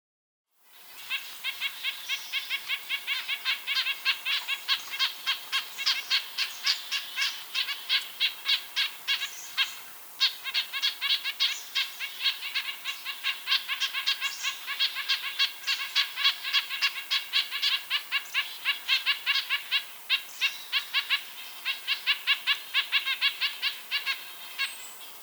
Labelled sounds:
Red-breasted Nuthatch (Sitta canadensis)
- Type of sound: call
- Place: Poplar Lake Campground area, near Gunflint Trail (near Grand Marais), Cook County, Minnesota, United States
- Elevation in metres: 600
- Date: 2014-10-27 15:09
- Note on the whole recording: unknown number, foraging in pine/spruce forest there were large mix-species flocks of mostly Black-capped Chickadees and Red-breasted Nuthatches in area